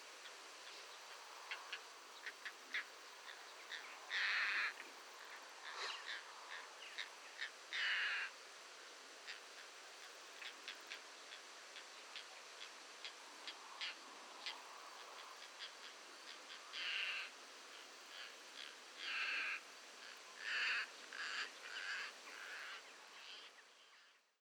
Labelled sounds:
European Roller (Coracias garrulus)
- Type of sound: call